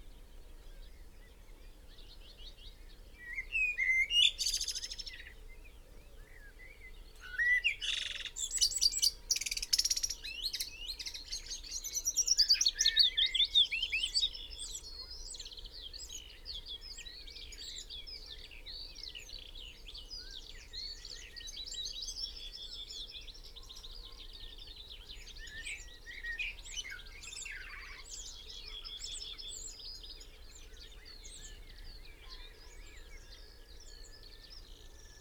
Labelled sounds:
Common Blackbird (Turdus merula)
- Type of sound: song